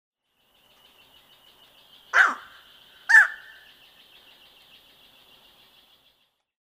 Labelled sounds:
Yellow-crowned Night Heron (Nyctanassa violacea)
- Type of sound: call
- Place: Imperial Beach Sports Park, San Diego County, California, United States
- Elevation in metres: 10
- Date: 2019-07-14 07:39
- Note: immature then adult with juvenile begging in background